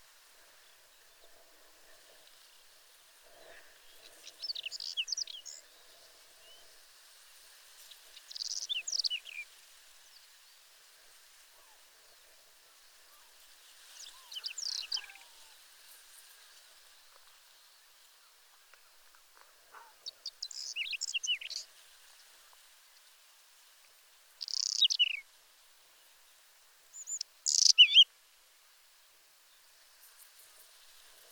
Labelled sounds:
Whinchat (Saxicola rubetra)
- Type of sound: song